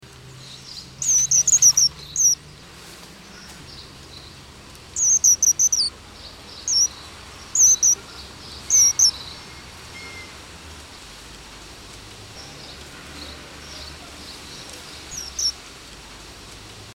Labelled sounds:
Veraguan Mango (Anthracothorax veraguensis)
- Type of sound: song
- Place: David, Chiriqui, Panama
- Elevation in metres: 70
- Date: 2013-03-10 14:00